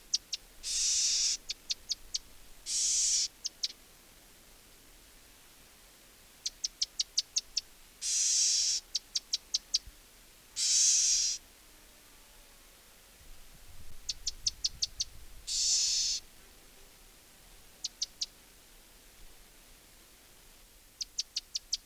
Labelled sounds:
Black-tailed Gnatcatcher (Polioptila melanura)
- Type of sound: call